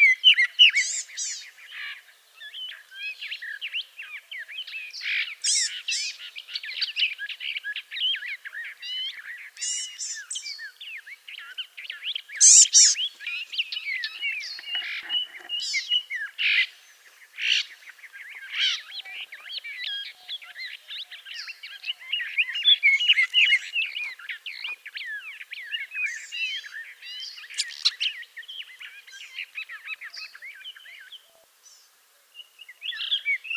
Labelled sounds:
Scott's Oriole (Icterus parisorum)